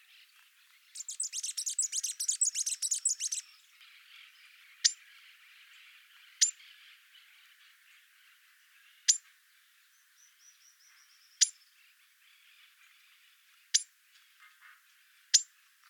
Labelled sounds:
Black-capped Warbling Finch (Microspingus melanoleucus)
- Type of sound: call, song
- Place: José de la Quintana, Santa María, Córdoba, Argentina
- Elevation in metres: 500
- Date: 2023-07-29 10:00